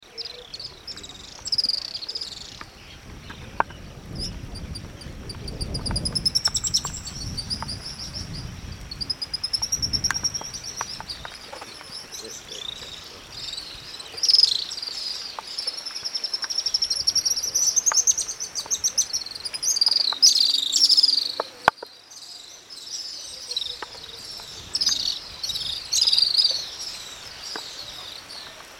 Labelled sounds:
Little Swift (Apus affinis)
- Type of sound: call, song
- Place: voi, Kenya
- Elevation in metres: 550
- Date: 2016-11-19 15:40